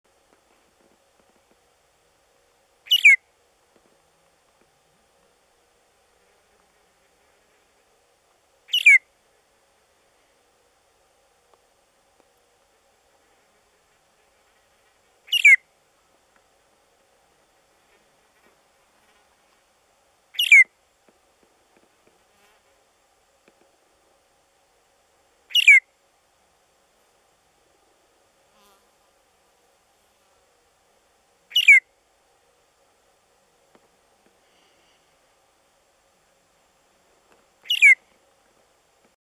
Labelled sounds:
Tawny Antpitta (Grallaria quitensis)
- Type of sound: call
- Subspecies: quitensis
- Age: juvenile
- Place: Murillo, Tolima, Colombia
- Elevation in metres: 3200
- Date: 2014-03-18 07:30